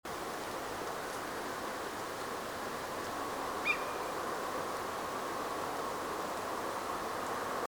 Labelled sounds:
Common Gull (Larus canus)
- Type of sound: nocturnal flight call
- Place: Sgeith Chùrr, Highland, Scotland, United Kingdom
- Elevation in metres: 220
- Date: 2020-07-27 23:14
- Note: a single nocturnal flight call of a migrant